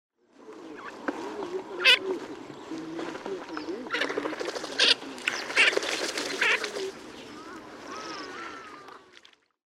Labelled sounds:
Garganey (Spatula querquedula)
- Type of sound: call
- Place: Lake Awassa, Ethiopia
- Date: 2015-12-16 18:00